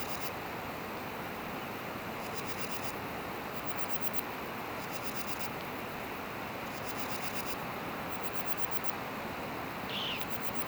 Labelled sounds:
Dunlin (Calidris alpina)